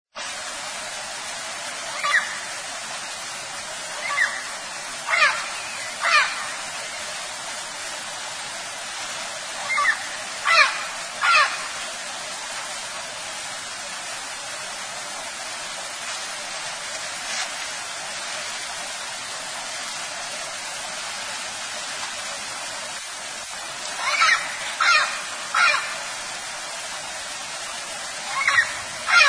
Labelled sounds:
Turquoise-fronted Amazon (Amazona aestiva)
- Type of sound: song
- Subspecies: xanthopteryx
- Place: Termas de Caimancito, Ledesma, Jujuy, Argentina
- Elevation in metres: 560
- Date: 2005-09-13